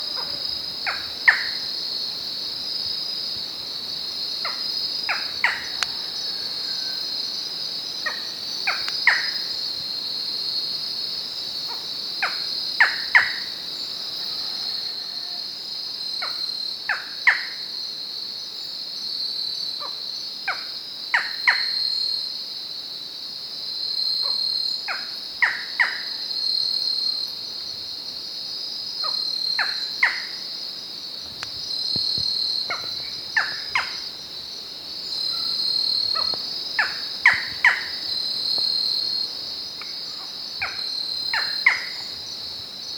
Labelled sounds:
Barred Forest Falcon (Micrastur ruficollis)
- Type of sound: call
- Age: adult
- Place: Plataforma, San Martin, Peru
- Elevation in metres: 1600
- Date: 2013-06-26 18:00